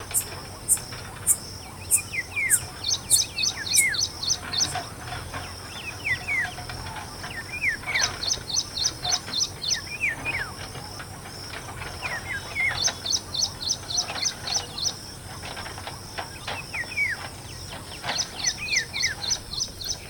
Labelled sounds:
Ashy Prinia (Prinia socialis)
- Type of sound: call
- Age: adult
- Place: Springdale lake, Tirupati, Chittoor, Andhra Pradesh, India
- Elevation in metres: 120
- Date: 2020-05-29 07:30